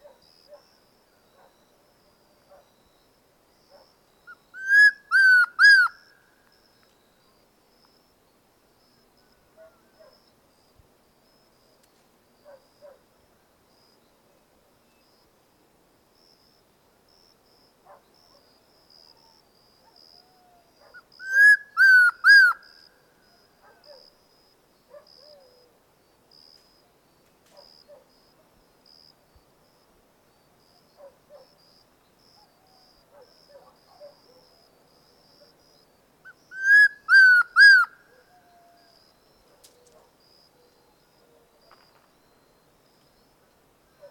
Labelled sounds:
Chestnut-crowned Antpitta (Grallaria ruficapilla)
- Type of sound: song